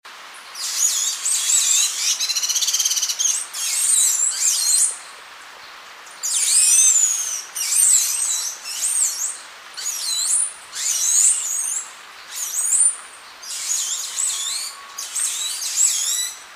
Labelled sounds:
Olive-backed Tanager (Mitrospingus oleagineus)
- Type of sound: song
- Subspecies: obscuripectus
- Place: La Escalera, Bolívar, Venezuela
- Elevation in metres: 1400
- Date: 2009-03-20